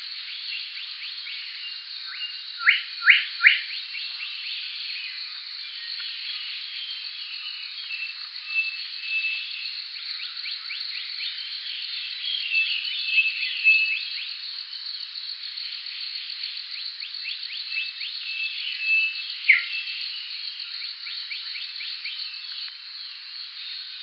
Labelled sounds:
Rusty-breasted Whistler (Pachycephala fulvotincta)
- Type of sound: song
- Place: Danau Rana Mese, Flores, Indonesia
- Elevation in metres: 1200
- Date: 2015-07-18 09:30